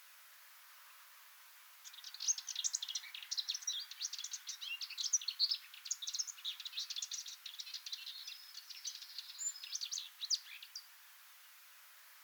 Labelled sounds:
Eastern Subalpine Warbler (Curruca cantillans)
- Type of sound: song
- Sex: male
- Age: adult
- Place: Arrondissement de Largentière (near Vallon-Pont-d'Arc), Ardèche, Auvergne-Rhône-Alpes, France
- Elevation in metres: 120
- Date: 2022-05-16 15:30